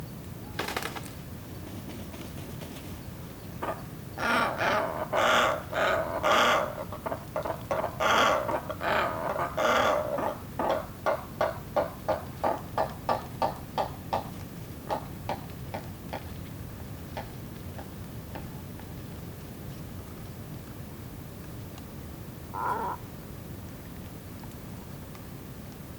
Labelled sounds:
Australian White Ibis (Threskiornis molucca)
- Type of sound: call
- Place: Meningie West, Coorong District Council, South Australia, Australia
- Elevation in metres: 10
- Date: 2022-03-03 06:00